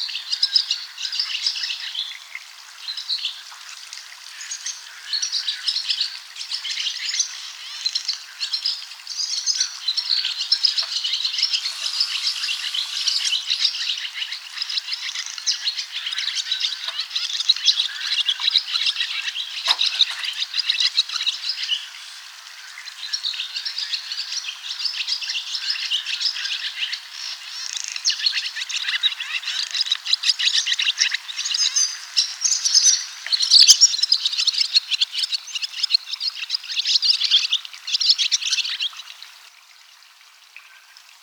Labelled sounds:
Barn Swallow (Hirundo rustica)